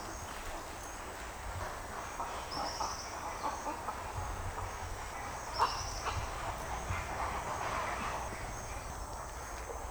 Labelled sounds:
Boat-billed Heron (Cochlearius cochlearius)
- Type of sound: call
- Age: juvenile
- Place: Reserva San Fransisco, Torti, Panama
- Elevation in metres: 90
- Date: 2023-12-24 17:13